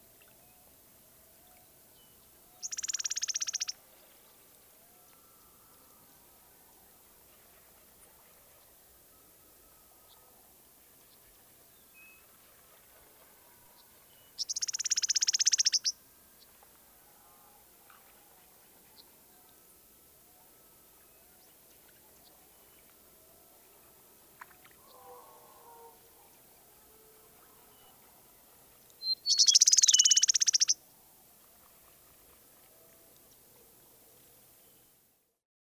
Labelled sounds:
Eastern Meadowlark (Sturnella magna)